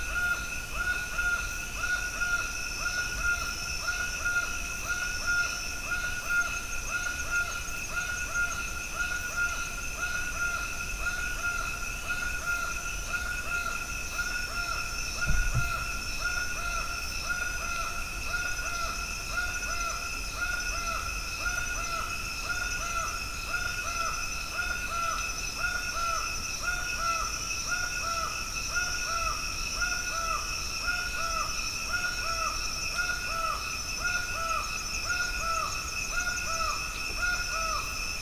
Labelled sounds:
Laughing Falcon (Herpetotheres cachinnans)
- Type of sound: song